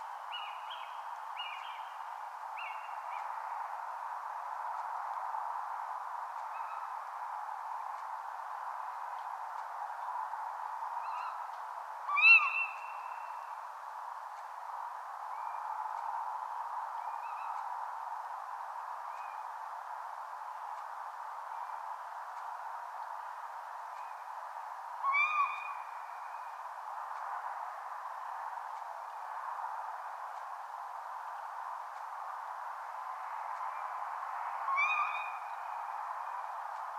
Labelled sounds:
Little Owl (Athene noctua)
- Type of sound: call